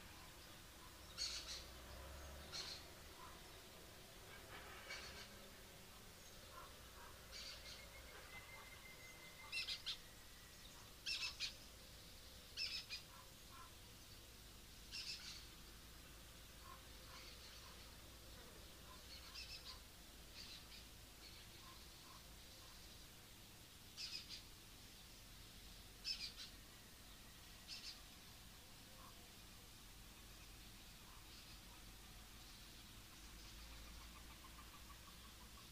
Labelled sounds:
Lesser Kestrel (Falco naumanni)